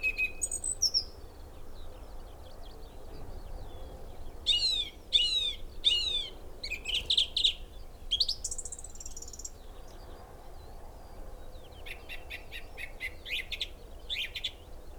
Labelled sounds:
Song Thrush (Turdus philomelos)
- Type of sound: song